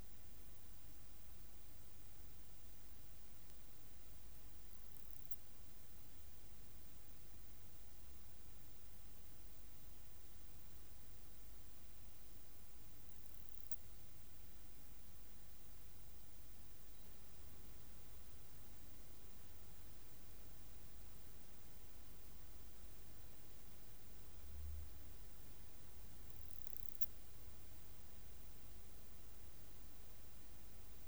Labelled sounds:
Noble Bright Bush-cricket (Poecilimon nobilis)
- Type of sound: calling song
- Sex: male
- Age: adult
- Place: Messinia, environs of Koroni, Greece
- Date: 1983-04-29
- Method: studio recording
- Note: Filename: pono8307_125.wav; light: position-detection lamp; tape no.: R83-1; Mikroentfernung 10 cm